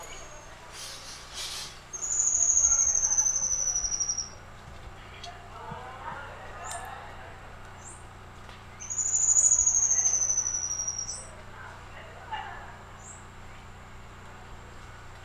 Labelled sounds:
Rufous-backed Stipplethroat (Epinecrophylla haematonota)
- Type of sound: song
- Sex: male
- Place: Caracaraí, Roraima, Brazil
- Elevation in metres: 100
- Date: 2016-01-19 08:00